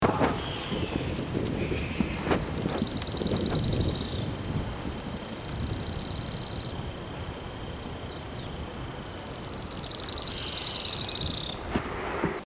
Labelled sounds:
Araucaria Tit-Spinetail (Leptasthenura setaria)
- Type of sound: song
- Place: Campo Alegre, Santa Catarina, Brazil
- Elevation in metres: 900
- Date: 2021-08-30 12:00